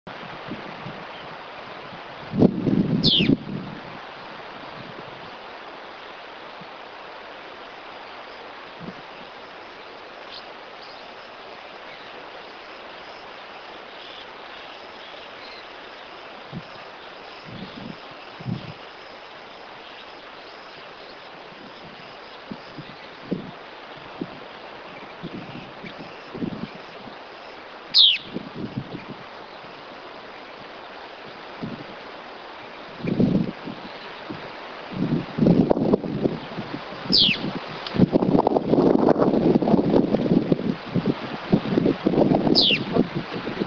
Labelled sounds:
Plain-crested Elaenia (Elaenia cristata)
- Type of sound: call
- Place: São Domingos, State of Goiás, Brazil
- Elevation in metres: 800
- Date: 2014-08-19 08:00
- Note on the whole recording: Wind. Serra Geral, boundary Bahia state